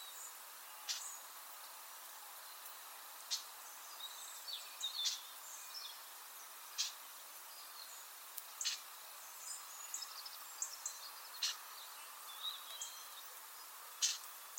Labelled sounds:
Eurasian Reed Warbler (Acrocephalus scirpaceus)
- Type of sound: call